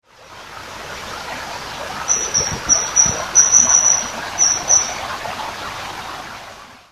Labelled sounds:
Common Kingfisher (Alcedo atthis)
- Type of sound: call
- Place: Lippitte, Strelcha, Pazardzhik Province, Bulgaria
- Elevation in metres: 480
- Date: 2015-09-21 18:50